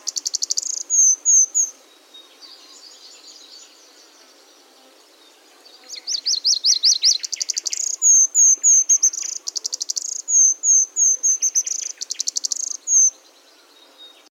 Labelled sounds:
Stripe-throated Jery (Neomixis striatigula)
- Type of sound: song